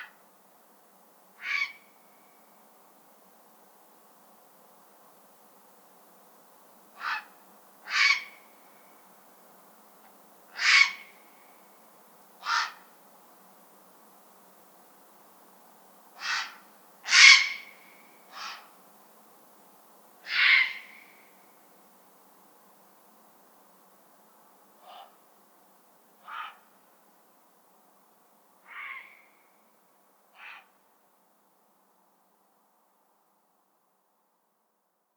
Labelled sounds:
Grey Heron (Ardea cinerea)
- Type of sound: nocturnal flight call